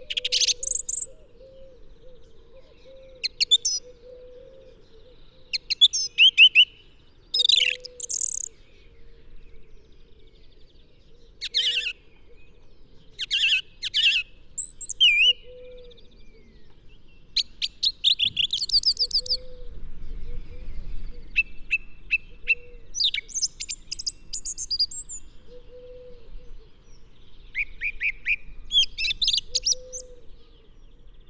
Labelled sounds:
Song Thrush (Turdus philomelos)
- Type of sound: song